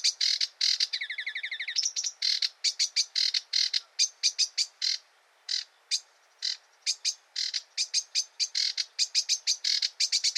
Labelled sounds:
Sedge Warbler (Acrocephalus schoenobaenus)
- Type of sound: song